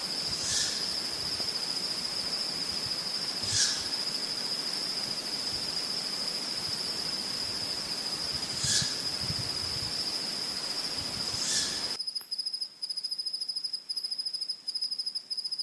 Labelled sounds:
Omani Owl (Strix butleri)
- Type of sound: call